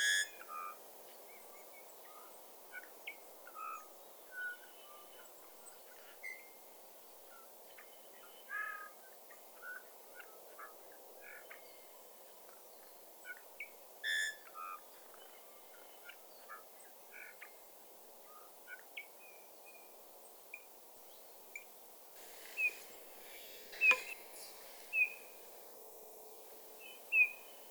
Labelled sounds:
Eurasian Bullfinch (Pyrrhula pyrrhula)
- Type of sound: song